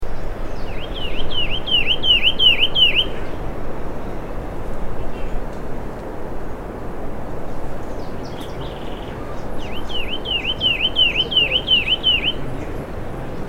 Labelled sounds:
Lemon-chested Greenlet (Hylophilus thoracicus)
- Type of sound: song
- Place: Cabo Frio, RJ, Brazil
- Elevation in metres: 10
- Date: 2014-09-01 11:10
- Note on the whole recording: Natural song delivered from close range in restinga adjacent to trail. Momentary Restinga Antwren playback used by others in group halfway thru cut. Signal amplified a few dB